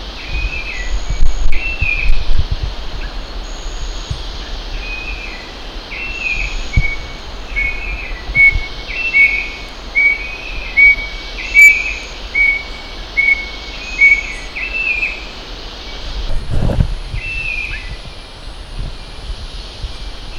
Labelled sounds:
Stripe-breasted Wren (Cantorchilus thoracicus)
- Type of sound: song